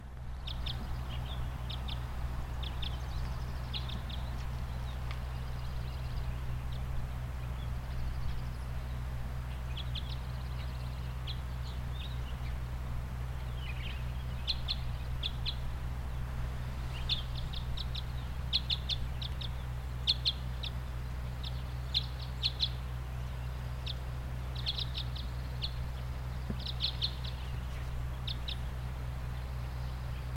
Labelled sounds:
Red Crossbill (Loxia curvirostra)
- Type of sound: call
- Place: Neihart, Cascade County, Montana, United States
- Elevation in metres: 1700
- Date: 2016-03-26 09:19